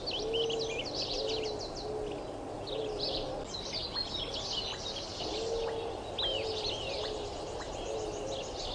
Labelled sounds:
Eared Dove (Zenaida auriculata)
- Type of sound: song
- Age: adult
- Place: Near Tio Pujio, General San Martin, Córdoba, Argentina
- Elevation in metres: 220
- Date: 1983-11-07 10:30
- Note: The Eared Dove populations were already expanding in the 1980´s in Argentina. The problem was studied at the Centro de Zoología Aplicada in Córdoba. Nowadays the species breeds in towns and cities